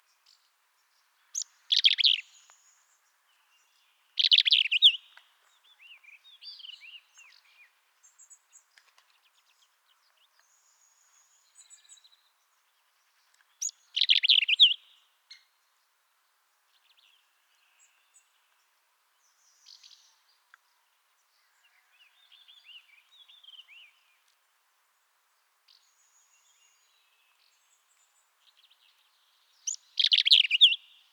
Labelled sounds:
Pied Wheatear (Oenanthe pleschanka)
- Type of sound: song
- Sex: male
- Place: Orgil, Jargalant, Khövsgöl, Mongolia
- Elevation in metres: 1600
- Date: 2008-06-15 11:00
- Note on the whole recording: Open conifer woodland with no understorey, adjacent rocky cliff. Normalised, 24dB HP filter at 1kHz